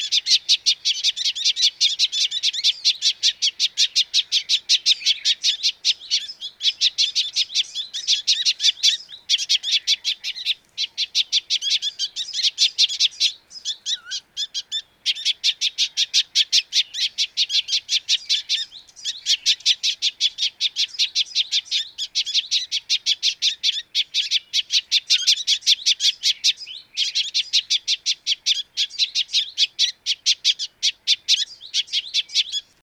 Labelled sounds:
Hunter's Sunbird (Chalcomitra hunteri)
- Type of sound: call